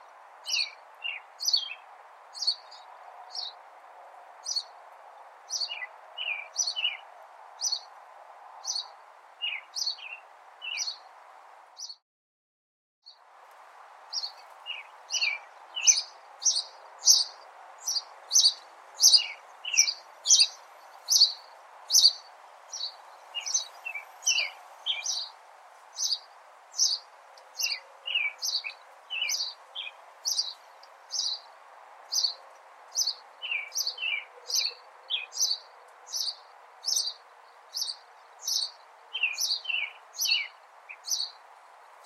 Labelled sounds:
House Sparrow (Passer domesticus)
- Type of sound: song